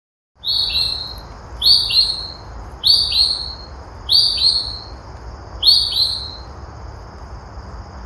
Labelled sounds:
Malaysian Hawk-Cuckoo (Hierococcyx fugax)
- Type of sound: call
- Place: Central Catchment Nature Reserve, Singapore
- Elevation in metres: 50
- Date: 2021-06-15 08:00